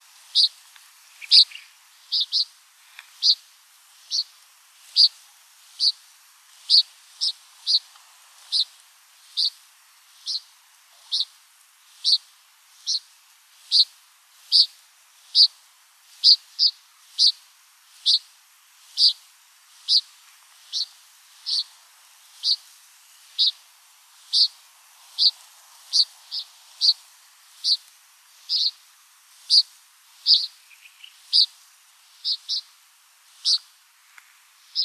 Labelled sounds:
Blyth's Pipit (Anthus godlewskii)
- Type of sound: alarm call
- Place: Ulz Gol, Mongolia
- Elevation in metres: 1000
- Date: 2010-07-31 10:00